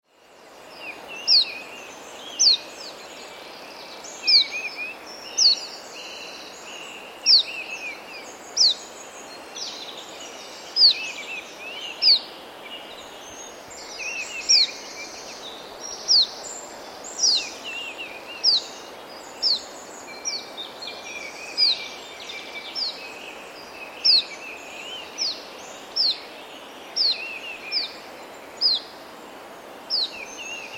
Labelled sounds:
Iberian Chiffchaff (Phylloscopus ibericus)
- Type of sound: call
- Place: Sisalde, Ames, A Coruña, Galicia, Spain
- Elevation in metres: 30
- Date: 2021-03-08 08:00
- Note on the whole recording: High Pass Filter 300 Hz